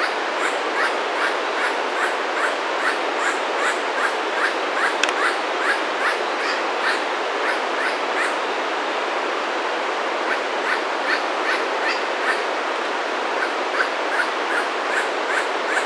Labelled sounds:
Groove-billed Toucanet (Aulacorhynchus sulcatus)
- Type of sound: song